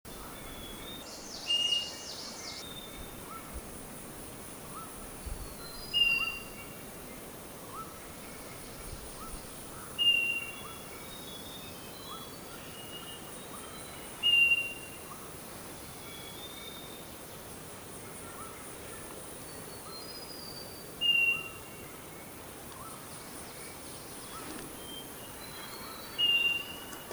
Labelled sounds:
Short-tailed Scimitar Babbler (Napothera danjoui)
- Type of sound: song
- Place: Giang Ly trail, lower Bidoup NP, Lâm Đồng, Vietnam
- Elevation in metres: 1500
- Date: 2017-03-20 11:00